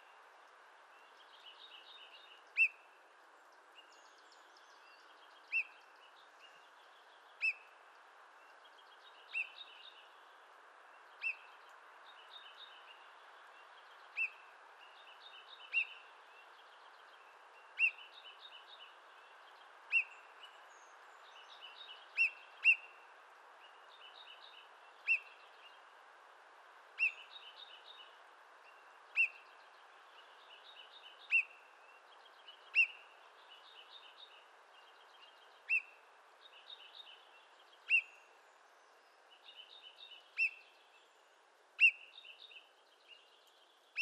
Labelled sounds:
Greater Pewee (Contopus pertinax)